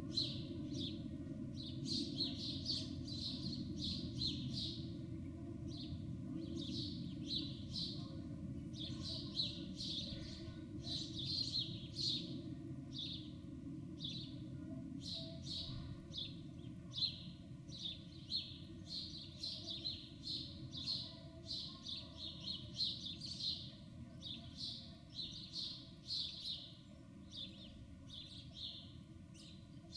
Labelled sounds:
House Sparrow (Passer domesticus)